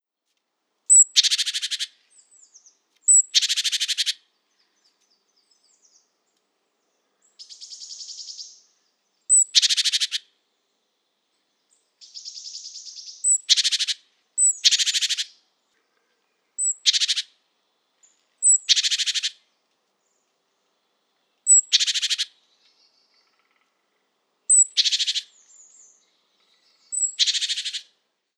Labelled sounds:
Great Tit (Parus major)
- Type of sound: call
- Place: Baggböle, Umeå, Västerbottens län, Sweden
- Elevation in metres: 10
- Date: 2022-02-20 08:00